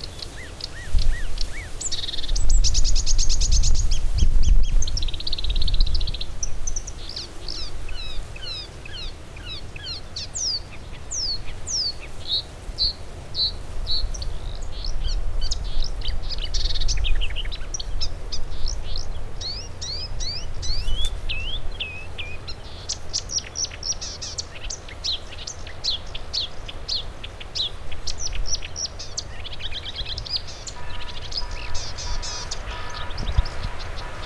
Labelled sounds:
Marsh Warbler (Acrocephalus palustris)
- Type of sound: song